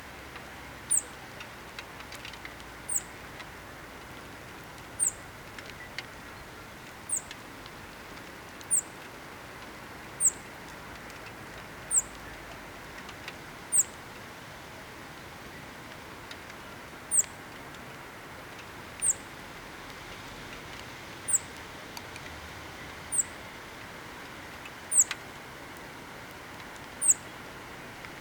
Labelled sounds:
Rock Bunting (Emberiza cia)
- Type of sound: call
- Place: Arrondissement de Prades (near Sauto), Pyrénées-Orientales, Occitanie, France
- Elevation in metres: 1600
- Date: 2023-11-04 07:54
- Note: Rain